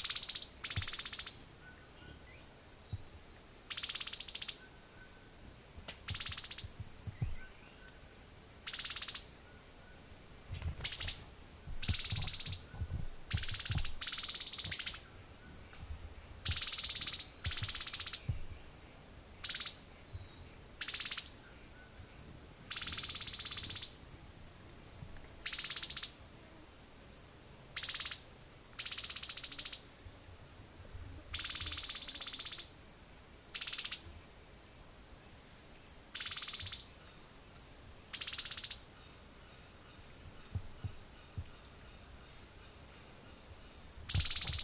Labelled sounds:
Grey-bellied Antbird (Ammonastes pelzelni)
- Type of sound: song